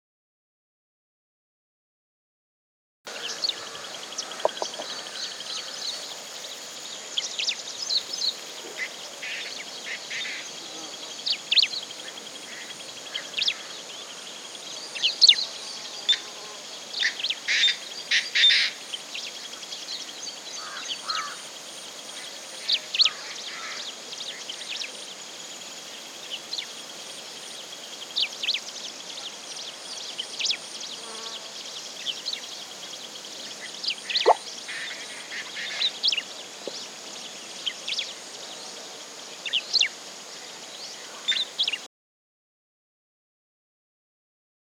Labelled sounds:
Bristled Grassbird (Schoenicola striatus)
- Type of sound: call, song
- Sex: male
- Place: Kharad, Thane, Maharashtra, India
- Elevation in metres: 40
- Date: 2020-09-26 09:00
- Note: On 26th September 2020,I was recording a call of Jungle Prinia and waiting in hope if the bird could give different sort of call other than it's usual one. However I wasn't aware of the fact that I have recorded Bristled Grassbirds call unknowingly.. Sighting of Bristled Grassbirds by Mr Milind Ganatra and Mr Chirag Ahuja aroused my attention and i just happened to check the calls which I recorded on 26 September 2020 on Dec 7 2020 to see if I had recorded Grass birds call.. And to my sheer surprise I found that along with painted francolin and jungle Prinia , Bristled Grass birds call too had been recorded in the background. Edited with Ocenaudio - normalised -3db, high pass filter